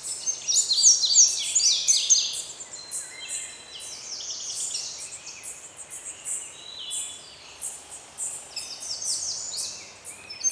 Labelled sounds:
Indigo Bunting (Passerina cyanea)
- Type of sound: song